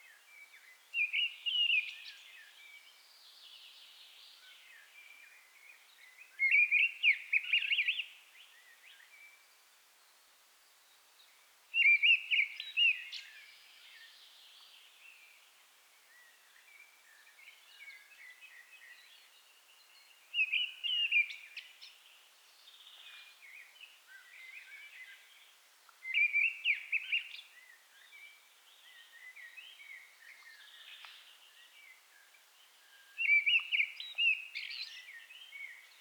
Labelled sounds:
Common Blackbird (Turdus merula)
- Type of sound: song